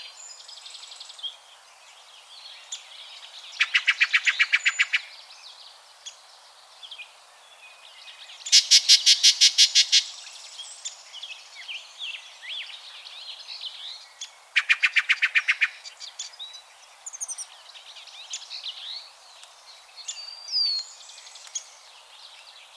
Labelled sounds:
Yellow-breasted Chat (Icteria virens)
- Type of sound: song